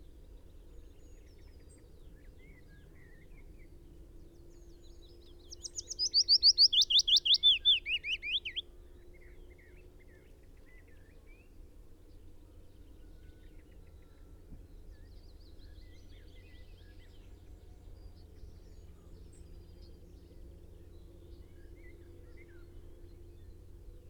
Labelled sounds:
Willow Warbler (Phylloscopus trochilus)
- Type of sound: song